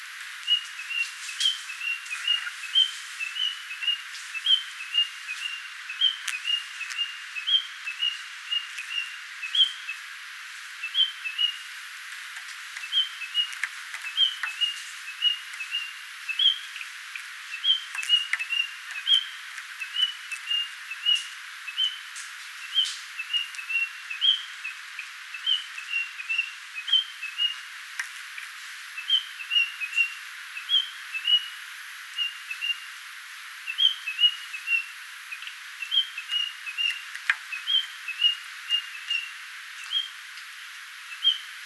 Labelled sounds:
White-starred Robin (Pogonocichla stellata)
- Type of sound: call
- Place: Vikongwa camp and general area, Ndundulu, Udzungwa Mts, Tanzania
- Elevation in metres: 1380
- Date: 2018-11-02 11:06